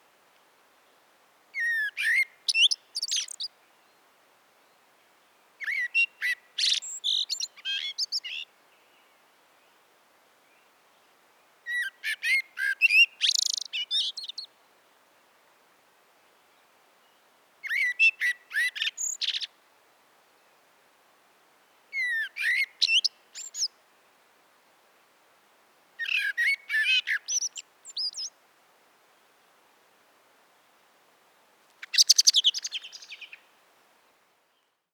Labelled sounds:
Common Blackbird (Turdus merula)
- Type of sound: song